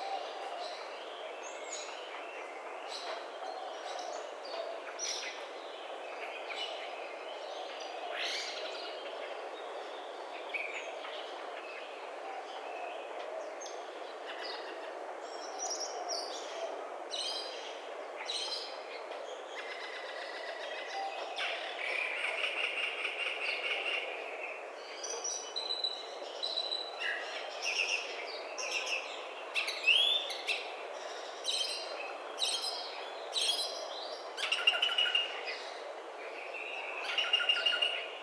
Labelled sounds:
Chinese Blackbird (Turdus mandarinus)